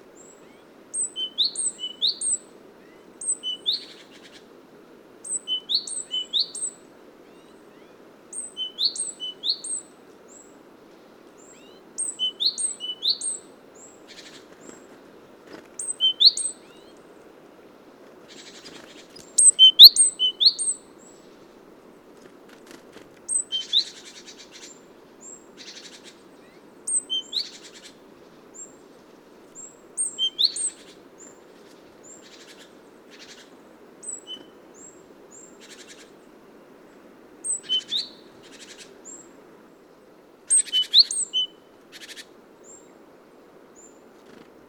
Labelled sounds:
Great Tit (Parus major)
- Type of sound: call